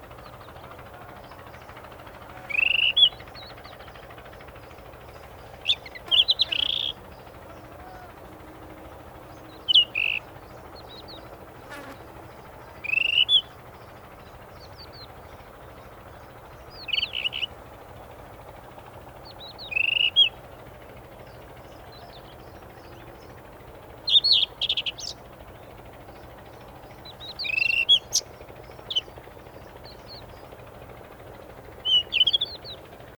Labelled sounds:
Rufous-tailed Scrub Robin (Cercotrichas galactotes)
- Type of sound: song